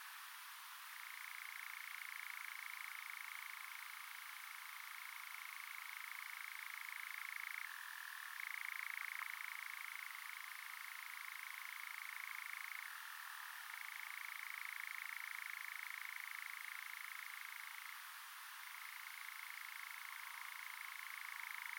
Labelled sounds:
European Nightjar (Caprimulgus europaeus)
- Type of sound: song